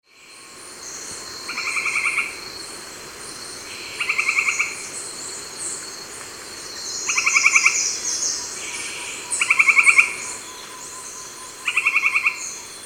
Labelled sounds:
White-crowned Tapaculo (Scytalopus atratus)
- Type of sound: song
- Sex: male
- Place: Napo: km 11.6 Narupa-Loreto road, Ecuador
- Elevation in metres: 1350
- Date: 1994-01-08 06:20
- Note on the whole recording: Collected (ZMUC 80152). Ref.: LXXVIA 297-311